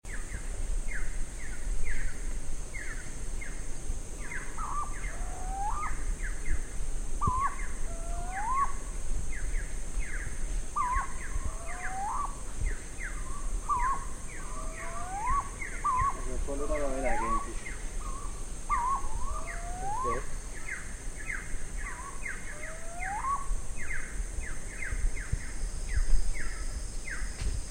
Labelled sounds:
Purple-throated Fruitcrow (Querula purpurata)
- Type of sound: song
- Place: Bahía Solano, Choco, Colombia
- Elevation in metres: 20
- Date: 2012-11-22 07:00